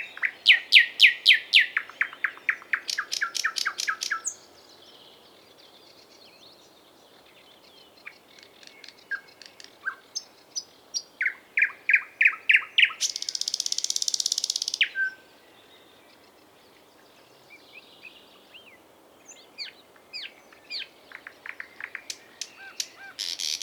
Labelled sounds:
Thrush Nightingale (Luscinia luscinia)
- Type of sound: song